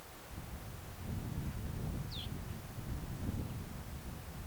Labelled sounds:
Common Reed Bunting (Emberiza schoeniclus)
- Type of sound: flight call
- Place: Schlappinerjoch, Gargellen, Bez. Bludenz, Vorarlberg, Austria
- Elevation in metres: 2200
- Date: 2021-10-25 11:15